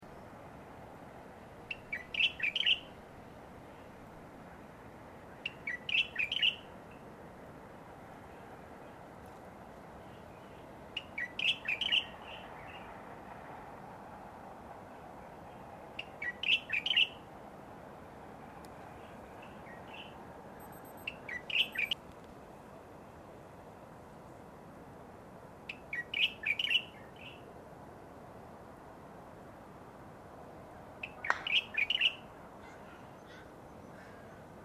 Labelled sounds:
Light-vented Bulbul (Pycnonotus sinensis)
- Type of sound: song
- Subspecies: formosae
- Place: Yongxing Reclaimed Land, Fangyuan Township, Changhua County, Taiwan
- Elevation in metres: 0
- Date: 2011-01-05 07:00
- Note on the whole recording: the bang at 0:31 was a firework set off in a nearby fish farm to scare off the egrets